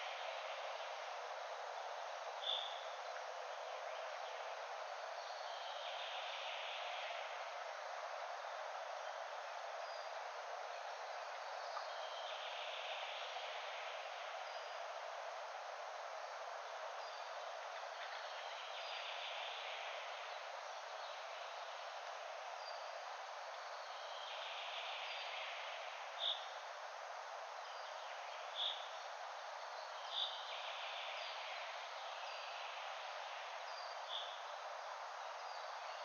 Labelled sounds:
Common Chaffinch (Fringilla coelebs)